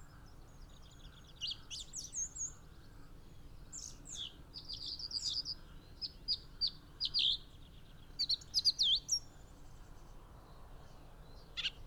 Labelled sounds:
Song Thrush (Turdus philomelos)
- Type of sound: song